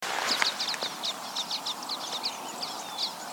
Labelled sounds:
Common Waxbill (Estrilda astrild)
- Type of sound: call
- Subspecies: astrild
- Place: Benfontijn Gamereserve, Lejweleputswa, Free State, South Africa
- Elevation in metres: 1200
- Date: 2013-01-21